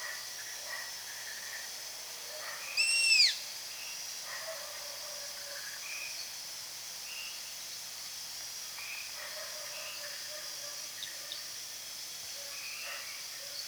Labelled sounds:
Striped Owl (Asio clamator)
- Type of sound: song